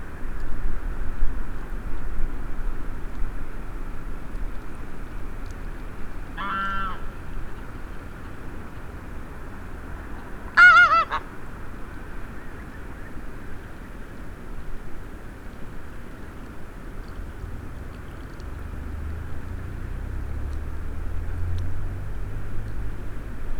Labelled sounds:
Greylag Goose (Anser anser)